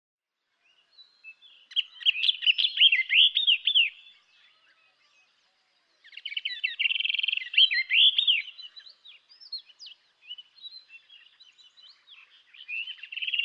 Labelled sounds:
Yellow-eyed Babbler (Chrysomma sinense)
- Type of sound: song
- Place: Mysore-Ooty Rooad, The Nilgiris County, Tamil Nadu, India
- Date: 2017-04-19 7:45